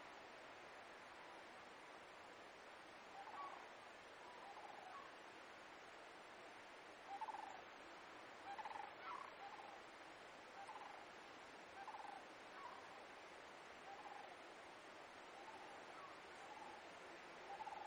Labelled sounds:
Sandhill Crane (Antigone canadensis)
- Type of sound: call